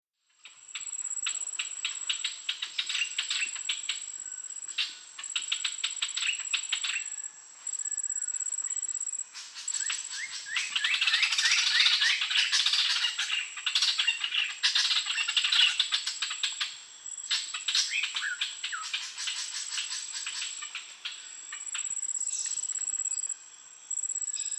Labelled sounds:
Black-cheeked Ant Tanager (Habia atrimaxillaris)
- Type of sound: call
- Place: Esquinas lodge, Piedras Blancas NP, Puntarenas, Costa Rica
- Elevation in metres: 100
- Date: 2010-03-20 08:00